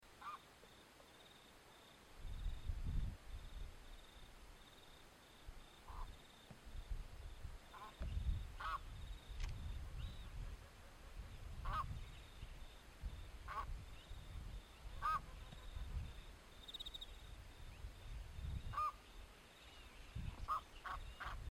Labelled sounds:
Australian White Ibis (Threskiornis molucca)
- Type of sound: call
- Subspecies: molucca
- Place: Werribee Treatment Plant, Victoria, Australia
- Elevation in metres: 0
- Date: 2014-03-19 10:00
- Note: A bird standing on a beach and calling, then taking off and calling in flight